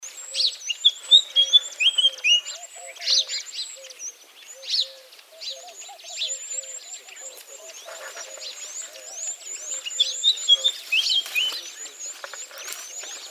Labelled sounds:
White-browed Fantail (Rhipidura aureola)
- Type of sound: song
- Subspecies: aureola
- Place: North of Siyana, Rajasthan, India
- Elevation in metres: 280
- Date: 2014-01-17 07:44